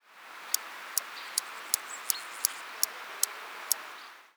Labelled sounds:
Large Marsh Grasshopper (Stethophyma grossum)
- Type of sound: calling song
- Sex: male
- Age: adult
- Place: NSG Enzaue bei Roßwag und Burghalde, Germany
- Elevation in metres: 200
- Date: 2023-08-17 12:19
- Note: Same individual as XC823568. Mix of sun and clouds, very humid. Volume +19 dB, HPF 400 Hz 12 dB